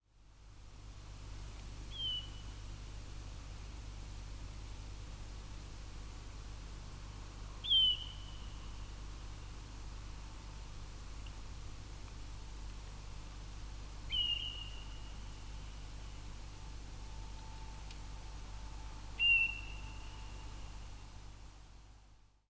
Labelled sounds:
European Golden Plover (Pluvialis apricaria)
- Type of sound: nocturnal flight call
- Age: adult
- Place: Arrondissement d'Orléans (near Chécy), Loiret, Centre-Val de Loire, France
- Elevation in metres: 110
- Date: 2024-02-13 00:30